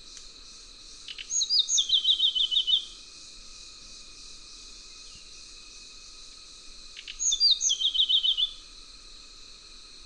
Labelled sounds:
Blue-throated Blue Flycatcher (Cyornis rubeculoides)
- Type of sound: song